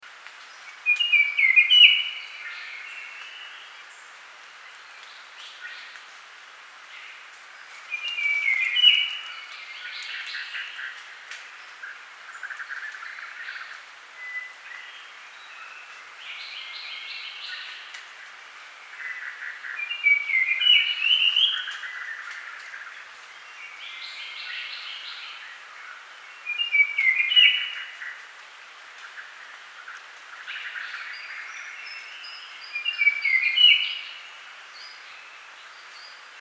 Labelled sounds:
Dapple-throat (Arcanator orostruthus)
- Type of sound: song
- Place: Vicongwa Camp area, Udzungwa NP, Iringa Region, Tanzania
- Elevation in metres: 2300
- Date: 2017-10-08 07:08